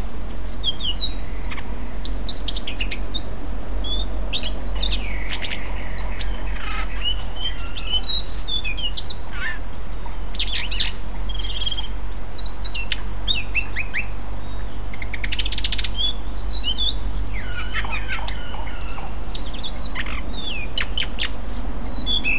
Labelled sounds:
White-bellied Blue Robin (Sholicola albiventris)
- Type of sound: song